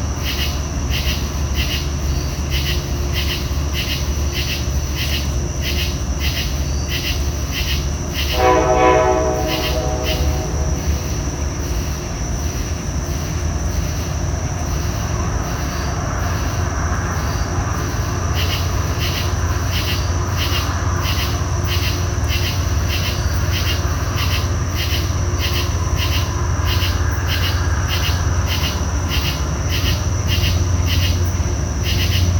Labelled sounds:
Pterophylla camellifolia
- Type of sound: calling song